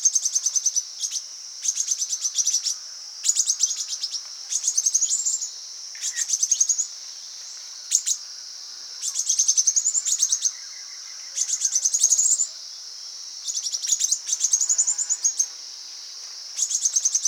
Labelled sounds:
Crimson Sunbird (Aethopyga siparaja)